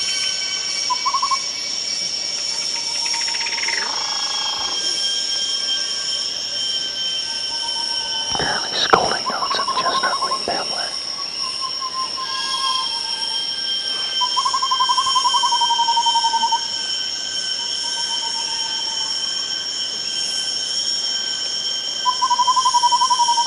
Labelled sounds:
Grey-hooded Babbler (Cyanoderma bicolor)